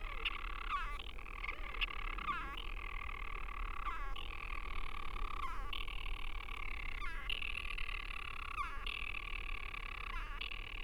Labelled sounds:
European Storm Petrel (Hydrobates pelagicus)
- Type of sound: song